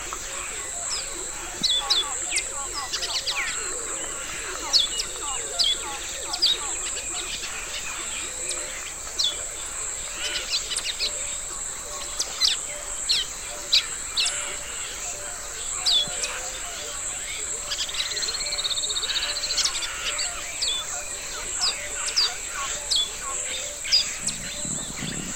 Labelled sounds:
Grey Seedeater (Sporophila intermedia)
- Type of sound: song
- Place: Rio Sarare/Rio Burguita, Apure, Venezuela
- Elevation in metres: 0
- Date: 1996-12-29 07:00
- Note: ID certainty 100%. (Archiv. tape 51 side A track 38 seq. C)